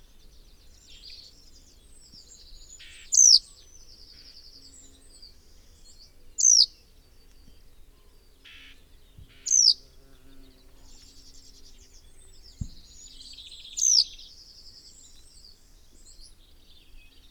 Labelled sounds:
Western Yellow Wagtail (Motacilla flava)
- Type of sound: call